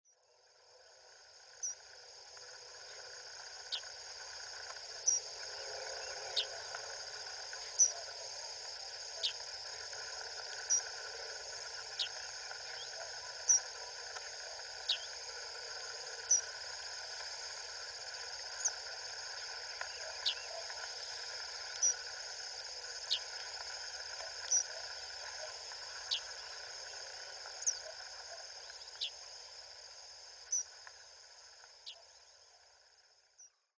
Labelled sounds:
White-browed Blackbird (Leistes superciliaris)
- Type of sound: call
- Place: Parque Municipal Nove de Julho, São Paulo, SP, Brazil
- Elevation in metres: 760
- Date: 2011-02-03 11:00
- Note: two-notes; male